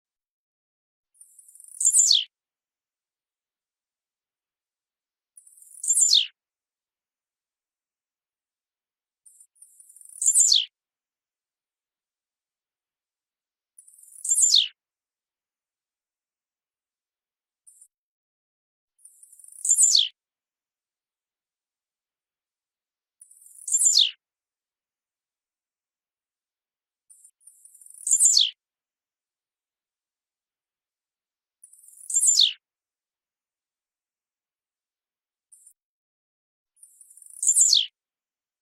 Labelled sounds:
Blue-black Grassquit (Volatinia jacarina)
- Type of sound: Canto mateiro
- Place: Rio de janeiro, Brazil
- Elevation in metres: 200
- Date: 2024-03-05 05:30